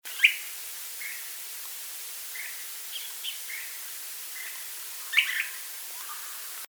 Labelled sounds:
Brown-crested Flycatcher (Myiarchus tyrannulus)
- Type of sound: call
- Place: Portal, Cochise County, Arizona, United States
- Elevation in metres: 1500
- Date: 1990-07-05
- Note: Natural calls from a bird in sycamore-oak-juniper growth near creek